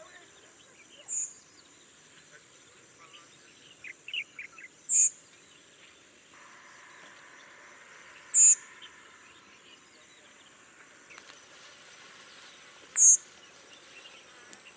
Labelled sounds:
Eyebrowed Thrush (Turdus obscurus)